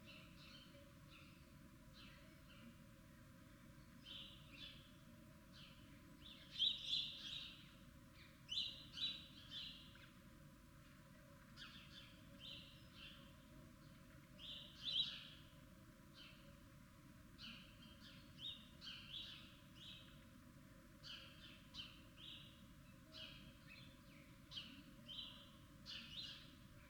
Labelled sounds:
House Sparrow (Passer domesticus)